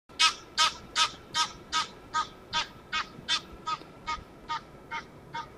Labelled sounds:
Egyptian Goose (Alopochen aegyptiaca)
- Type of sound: call
- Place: Dahme-Spreewald (near Heidesee), Brandenburg, Germany
- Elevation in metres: 40
- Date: 2018-02-12 08:03